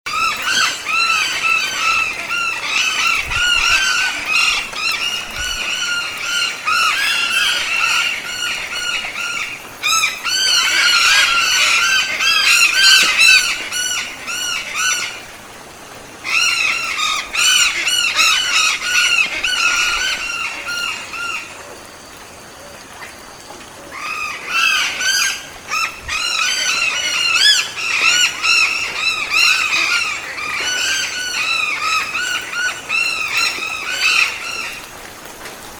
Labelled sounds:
Red-bellied Macaw (Orthopsittaca manilatus)
- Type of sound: subsong
- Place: Finca San Jorge, Morelia/Caquetá, Colombia
- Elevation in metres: 240
- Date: 2020-07-04 04:30